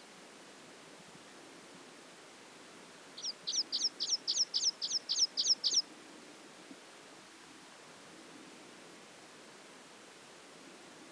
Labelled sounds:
Water Pipit (Anthus spinoletta)
- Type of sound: song